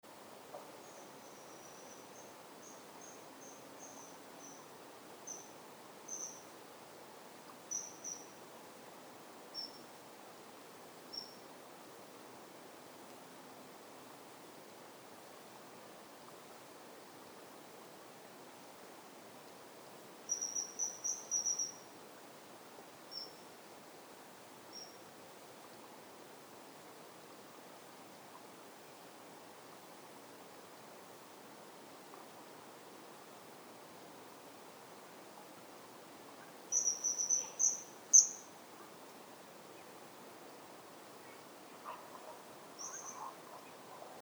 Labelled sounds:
Common Kingfisher (Alcedo atthis)
- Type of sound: flight call
- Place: Bobingen / Schwettinger -in Bayern, Germany
- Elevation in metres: 516
- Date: 2018-11-10